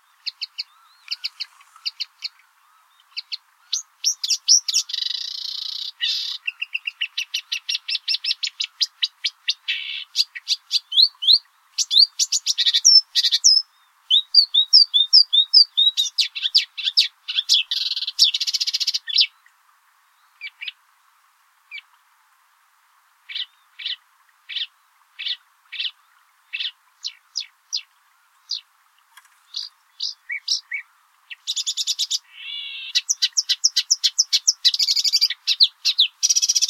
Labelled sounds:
Marsh Warbler (Acrocephalus palustris)
- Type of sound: song